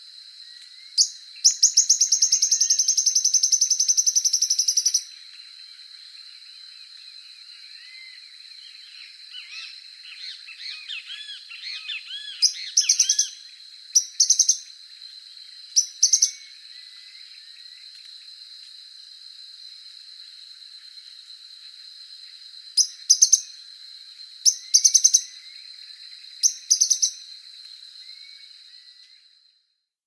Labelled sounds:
Yellow-lored Tody-Flycatcher (Todirostrum poliocephalum)
- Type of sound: song
- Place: Reserva Ecológica de Guapi Açu (REGUA), RJ, Brazil
- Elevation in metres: 30
- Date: 2015-08-22 07:00